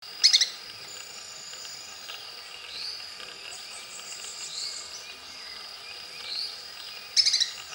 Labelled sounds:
Fork-tailed Tody-Tyrant (Hemitriccus furcatus)
- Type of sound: song
- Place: Parque Nacional da Serra da Bocaina, Paraty, São Paulo, Brazil
- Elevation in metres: 360
- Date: 2018-10-02 07:00